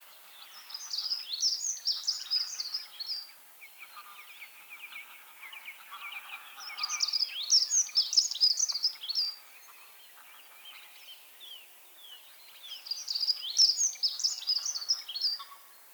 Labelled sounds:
Dunnock (Prunella modularis)
- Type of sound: song
- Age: adult
- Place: Sumpf hi. Klingelbächel, near Thaining, Landsberg am Lech (near Thaining), Oberbayern, Bayern, Germany
- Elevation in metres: 650
- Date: 2022-03-26 08:29
- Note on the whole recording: sings in a bush at the edge of a big meadow